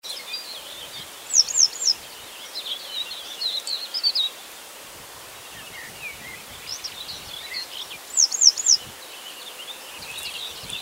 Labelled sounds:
Western Yellow Wagtail (Motacilla flava)
- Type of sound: song
- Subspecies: iberiae
- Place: Les Domaines des Oiseaux, Mazeres, France
- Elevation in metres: 100
- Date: 2011-05-14
- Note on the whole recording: Singing from a thistle in a wheat field